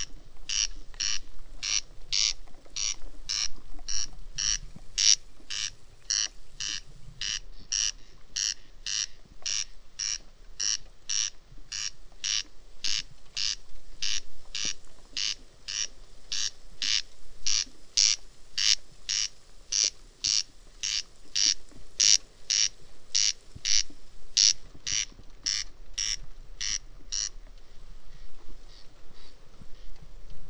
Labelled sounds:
Corn Crake (Crex crex)